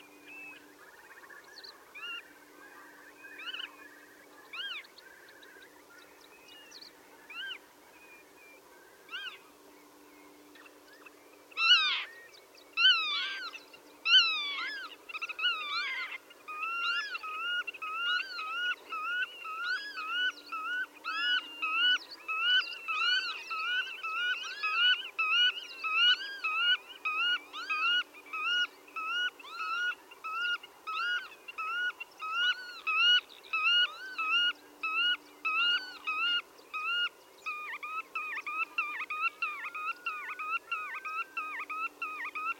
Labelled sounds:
Black-tailed Godwit (Limosa limosa)
- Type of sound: song